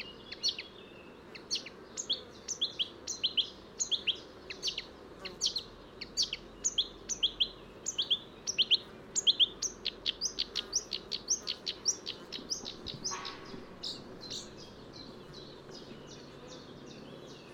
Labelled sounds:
Marsh Warbler (Acrocephalus palustris)
- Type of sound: song